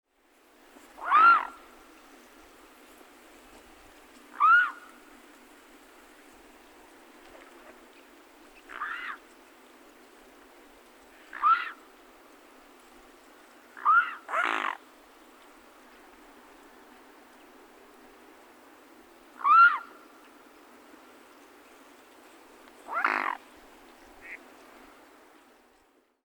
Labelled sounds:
Mute Swan (Cygnus olor)
- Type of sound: call
- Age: adult, juvenile
- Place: Gmina Iłowo-Osada, Działdowo County, Warmian-Masurian Voivodeship, Poland
- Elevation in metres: 130
- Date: 2014-10-15 11:00